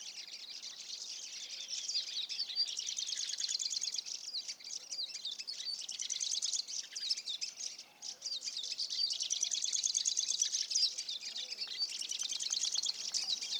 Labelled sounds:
Grey-breasted Prinia (Prinia hodgsonii)